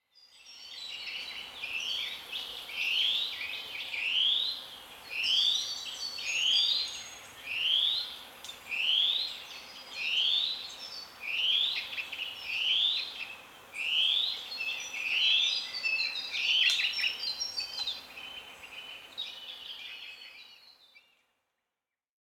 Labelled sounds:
Spectacled Monarch (Symposiachrus trivirgatus)
- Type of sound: song
- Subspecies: gouldii
- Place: Barcoongere State Forest, New South Wales, Australia
- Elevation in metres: 60
- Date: 2015-10-17 09:00